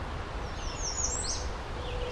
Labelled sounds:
American Redstart (Setophaga ruticilla)
- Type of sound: song
- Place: Châteauguay, Canada
- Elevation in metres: 30
- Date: 2015-05-20 10:00